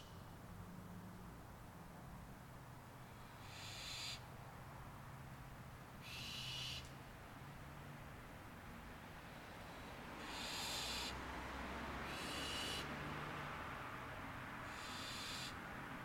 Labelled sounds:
Western Barn Owl (Tyto alba)